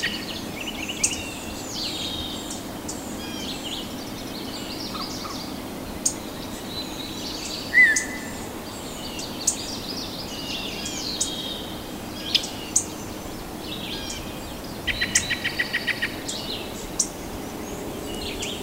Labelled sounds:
Yellow-breasted Chat (Icteria virens)
- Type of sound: song